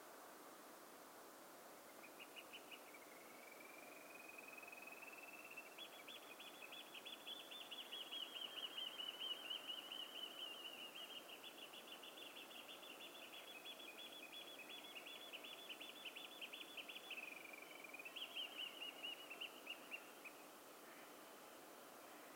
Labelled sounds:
Eurasian Oystercatcher (Haematopus ostralegus)
- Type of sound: song
- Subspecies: ostralegus
- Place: IJsselstein, IJsselstein, Utrecht, Netherlands
- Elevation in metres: 0
- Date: 2020-04-12 05:19